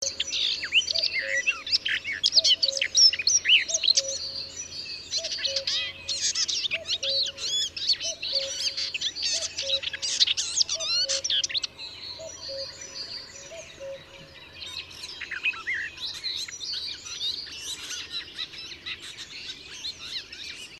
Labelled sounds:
Garden Warbler (Sylvia borin)
- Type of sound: song
- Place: Cudrefin VD, Switzerland
- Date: 2007-04-29